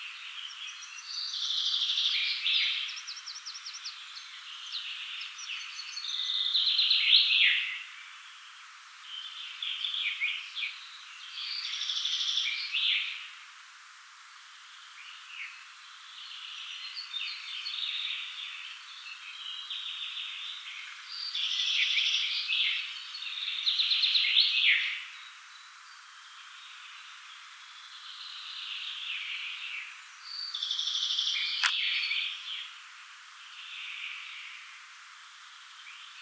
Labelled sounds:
Common Chaffinch (Fringilla coelebs)
- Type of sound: song